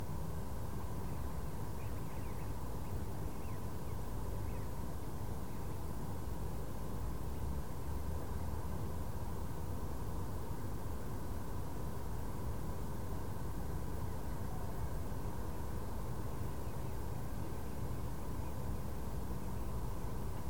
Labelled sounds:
Eurasian Wigeon (Mareca penelope)
- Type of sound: nocturnal flight call
- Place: Amersfoort, Graaf Janlaan, Utrecht, Netherlands
- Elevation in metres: 10
- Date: 2019-03-24 20:28